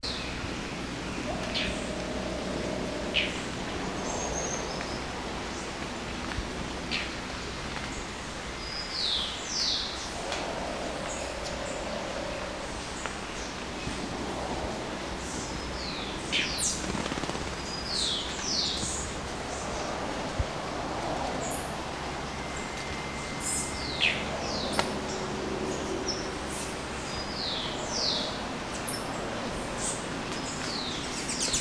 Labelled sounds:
Red-headed Barbet (Eubucco bourcierii)
- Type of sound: call, song
- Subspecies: salvini
- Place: Bosque del Tolomuco, Pérez Zeledón, San José Province, Costa Rica
- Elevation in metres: 1800
- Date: 2019-08-19 09:00
- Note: One bird singing a bit mor distant, the main call is a nasal chiirp, it was chasing the other individual which was singing